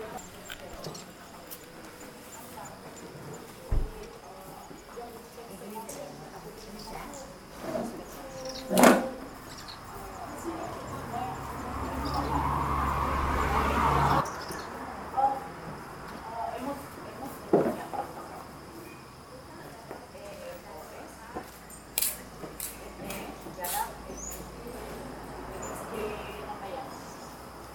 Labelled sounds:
Bornean Swiftlet (Collocalia dodgei)
- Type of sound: call
- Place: Gunang Alab Sabah, Malaysia
- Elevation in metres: 2000
- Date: 2018-05-08 09:30